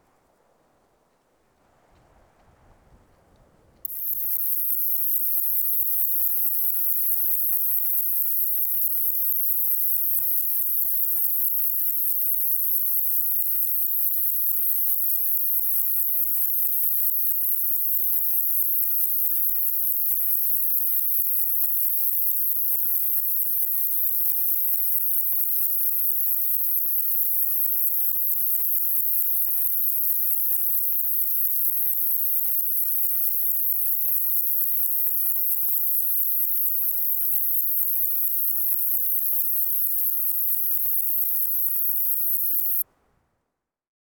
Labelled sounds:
Fat-bellied Saddle Bush-cricket (Pycnogaster jugicola)